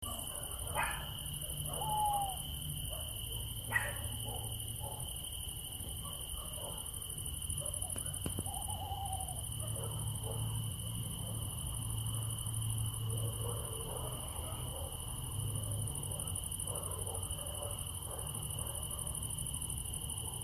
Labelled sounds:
Tawny Owl (Strix aluco)
- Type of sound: song
- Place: Briteiros (Santo Estêvão), Guimarães, Braga, Portugal
- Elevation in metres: 130
- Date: 2018-08-03 23:59